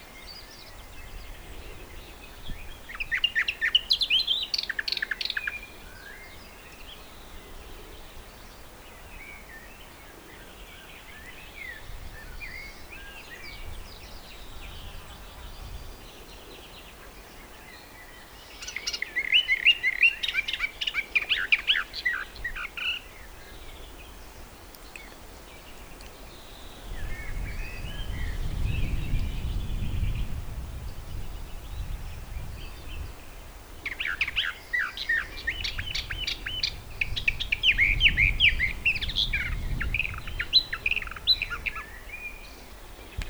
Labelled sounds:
Eastern Orphean Warbler (Curruca crassirostris)
- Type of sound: Sub-song